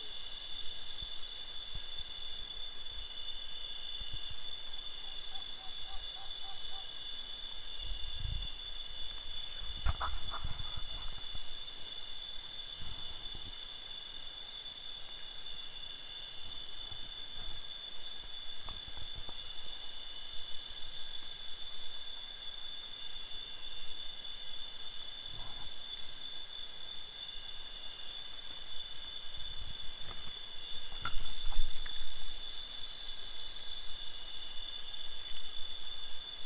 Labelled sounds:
Rufescent Screech Owl (Megascops ingens)
- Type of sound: song